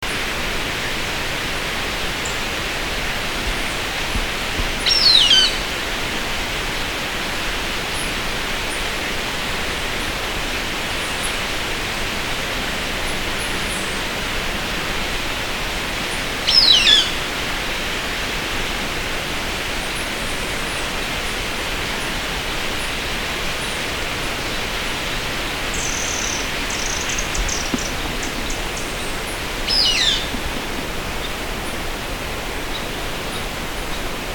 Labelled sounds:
White-rumped Hawk (Parabuteo leucorrhous)
- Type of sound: call
- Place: Estrada da Graciosa, Paraná state, Brazil
- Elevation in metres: 980
- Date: 2010-07-21 14:16
- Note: Another example